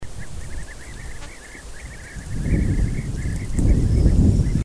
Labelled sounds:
European Bee-eater (Merops apiaster)
- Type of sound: flight call
- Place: Les Cabanes de Fleury, Languedoc-Rousillon, France
- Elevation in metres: 200
- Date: 2011-05-12
- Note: A group of about 15 birds taking flight and drifting off into the distance